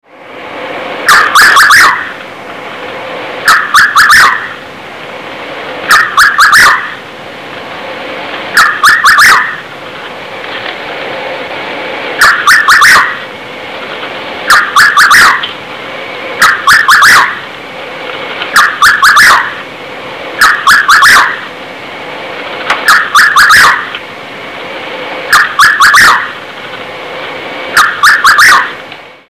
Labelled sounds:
Rufous Nightjar (Antrostomus rufus)
- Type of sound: call
- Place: Rio Formosinho, Bonito, Brazil
- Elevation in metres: 320
- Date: 2004-01-08 21:00